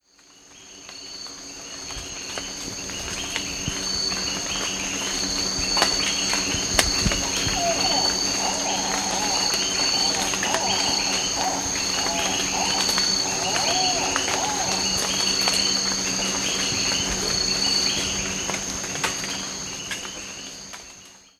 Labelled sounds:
Large Green Pigeon (Treron capellei)
- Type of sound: song
- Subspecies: magnirostris
- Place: Taman Negara, Pahang, Malaysia
- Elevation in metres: 100
- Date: 2017-09-01 18:00